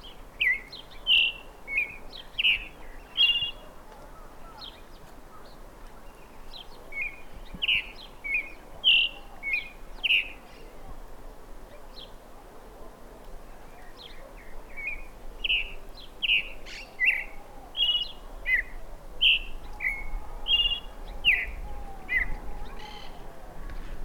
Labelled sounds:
Creamy-bellied Thrush (Turdus amaurochalinus)
- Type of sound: song